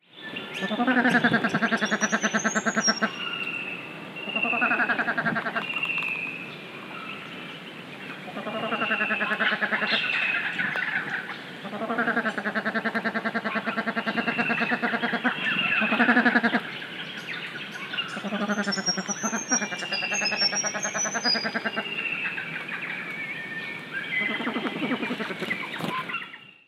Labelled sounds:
Maned Duck (Chenonetta jubata)
- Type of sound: call
- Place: Old Mill Dam, Dryandra Woodland, Western Australia, Australia
- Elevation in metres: 320
- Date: 2017-07-25 07:30